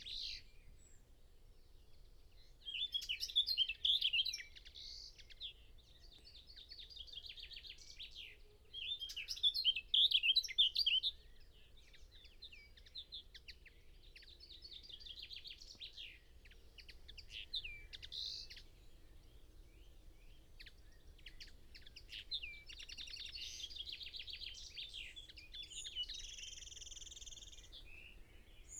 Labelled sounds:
Eurasian Blackcap (Sylvia atricapilla)
- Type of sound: song
- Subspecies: atricapilla
- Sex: male
- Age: adult
- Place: Ryedale District, (near West Lutton), North Yorkshire, England, United Kingdom
- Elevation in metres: 110
- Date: 2020-06-22 07:39